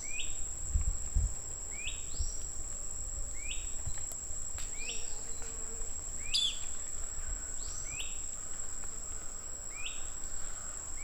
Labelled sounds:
Golden-headed Manakin (Ceratopipra erythrocephala)
- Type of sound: song